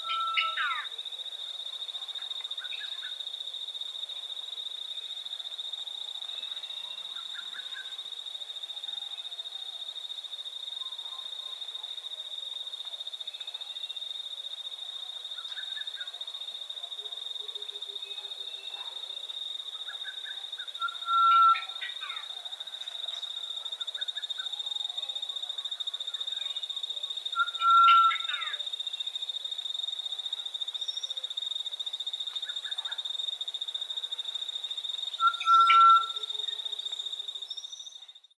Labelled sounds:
Brown Illadopsis (Illadopsis fulvescens)